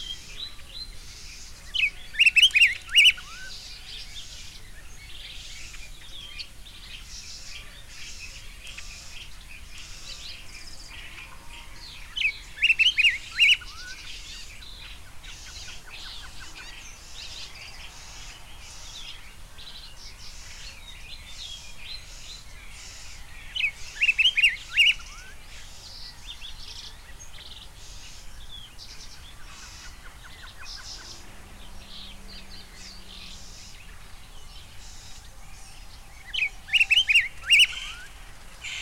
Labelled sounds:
Yellow Grosbeak (Pheucticus chrysopeplus)
- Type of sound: song